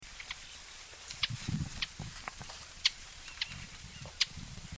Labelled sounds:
Lark-like Bunting (Emberiza impetuani)
- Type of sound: call
- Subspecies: impetuani
- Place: Spitzkoppe, Namibia
- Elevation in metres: 1100
- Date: 2009-11-13 6:18